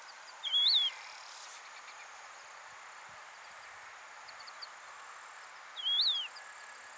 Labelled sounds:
Yellow-throated Longclaw (Macronyx croceus)
- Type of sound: song
- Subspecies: croceus
- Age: adult
- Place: Near Hyena Dam, Nairobi National Park, Nairobi County, Kenya
- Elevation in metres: 1700
- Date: 2023-09-27 08:08
- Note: Bird perched on low thorn bush in open savannah. Recording amplified and high pass filter applied using Audacity